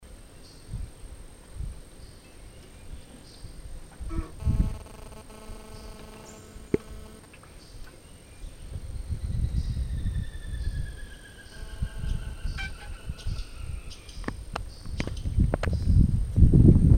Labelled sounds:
Ivory-billed Woodcreeper (Xiphorhynchus flavigaster)
- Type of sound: song
- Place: Río Santiago Nature Resort, Masica, Atlántida, Honduras
- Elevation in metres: 160
- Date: 2016-02-03 14:00